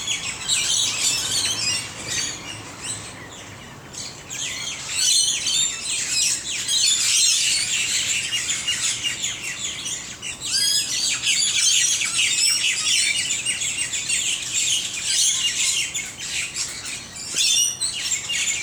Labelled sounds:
Common Myna (Acridotheres tristis)